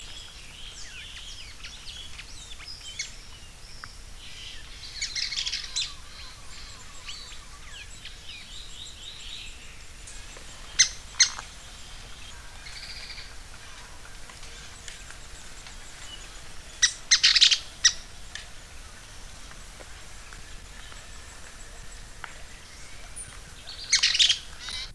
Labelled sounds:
Mouse-colored Tyrannulet (Phaeomyias murina)
- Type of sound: ID certainty 90%. (Archiv. tape 177 side A track 41 seq. A)